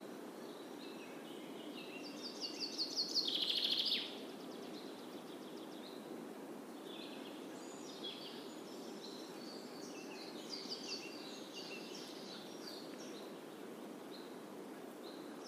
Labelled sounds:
Common Chaffinch (Fringilla coelebs)
- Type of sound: song
- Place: Siebentischwald, Augsburg, Bavarian Swabia, Bavaria, Germany
- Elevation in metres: 500
- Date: 2014-05-21 08:30